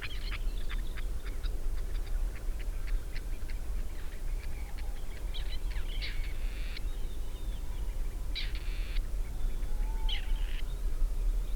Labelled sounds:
Grey Partridge (Perdix perdix)